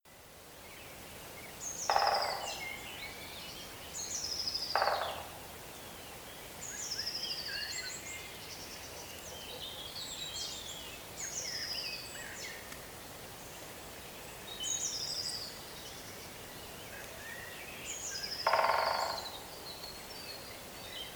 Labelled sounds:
Great Spotted Woodpecker (Dendrocopos major)
- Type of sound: drumming
- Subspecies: pinetorum
- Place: Marais de l'Etournel, Pougny, Ain, France
- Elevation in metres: 340
- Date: 2014-04-19 07:30